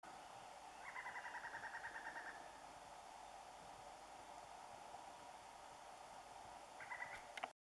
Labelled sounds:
Golden-headed Quetzal (Pharomachrus auriceps)
- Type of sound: song
- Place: Murillo, Tolima, Colombia
- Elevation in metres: 2800
- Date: 2014-05-23 15:00